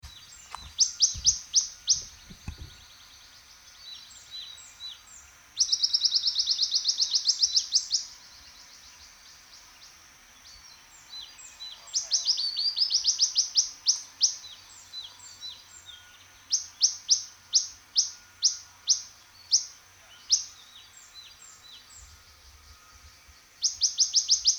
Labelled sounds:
Chinese Leaf Warbler (Phylloscopus yunnanensis)
- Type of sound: call
- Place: Lingshan, Mentougou, Beijing Shi, China
- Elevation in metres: 1600
- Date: 2023-06-18 08:30